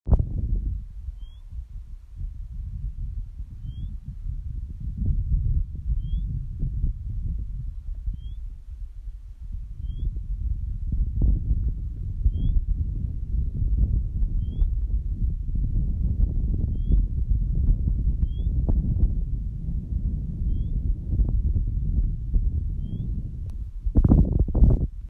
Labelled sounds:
Bar-tailed Lark (Ammomanes cinctura)
- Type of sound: call
- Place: Zone Est of Goulmima -- N10, Province d'Errachidia, Drâa-Tafilalet, Morocco
- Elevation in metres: 1100
- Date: 2022-03-08 15:30
- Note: The bird was standing on the sand with another individual. Maybe it was communicating with the other individual. The recording was not modified